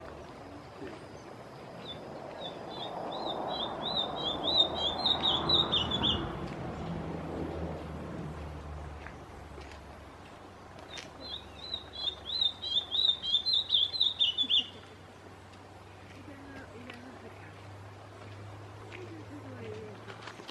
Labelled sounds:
Olive-crowned Yellowthroat (Geothlypis semiflava)
- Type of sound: song
- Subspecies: semiflava
- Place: Reserva Natural río Ñambí, Vereda el Barro, Altaquer, Barbacoas, Nariño., Colombia
- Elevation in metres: 1100
- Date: 2018-06-01 10:30